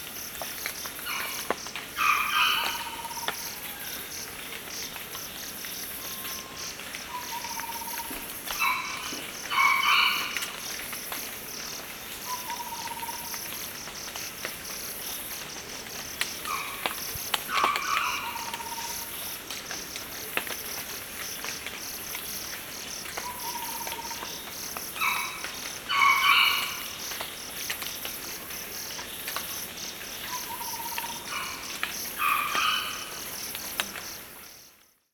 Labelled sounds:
Sri Lanka Junglefowl (Gallus lafayettii)
- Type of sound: song